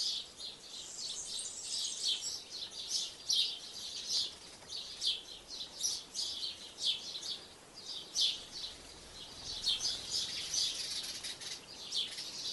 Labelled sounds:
House Sparrow (Passer domesticus)